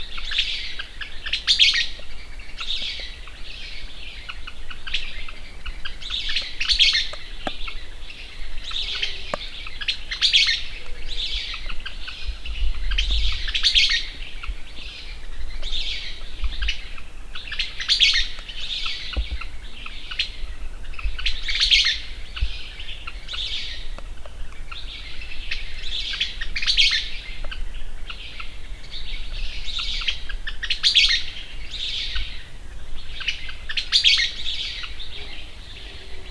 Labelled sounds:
Western Kingbird (Tyrannus verticalis)
- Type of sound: song